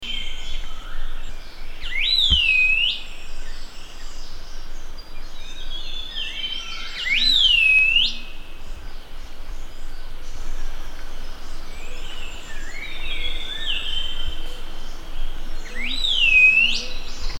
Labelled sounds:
Blue-winged Laughingthrush (Trochalopteron squamatum)
- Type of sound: song
- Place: Eaglenest Wildlife Sanctuary, Arunachal Pradesh, India
- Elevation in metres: 2200
- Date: 2012-04-26 07:30